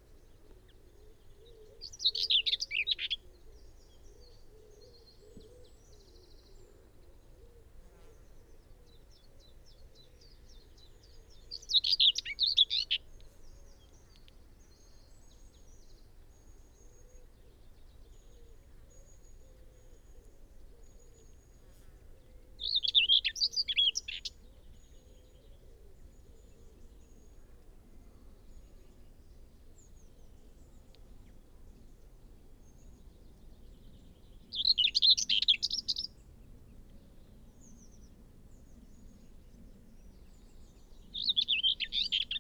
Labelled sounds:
Common Whitethroat (Curruca communis)
- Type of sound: song